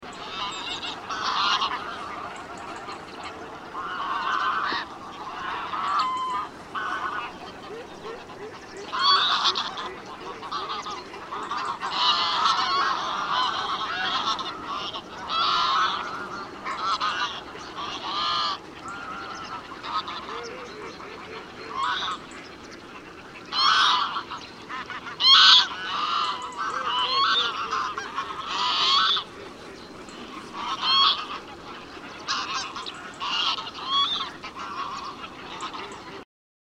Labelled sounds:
Greylag Goose (Anser anser)
- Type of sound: call
- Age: adult
- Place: Birieux, Ain, Auvergne-Rhône-Alpes, France
- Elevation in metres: 280
- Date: 2019-10-20 08:00